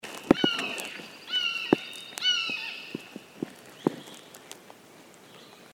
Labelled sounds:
Red-shouldered Hawk (Buteo lineatus)
- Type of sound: song
- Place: Caroline (near Brooktondale), Tompkins County, New York, United States
- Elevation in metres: 420
- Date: 2018-06-29 08:00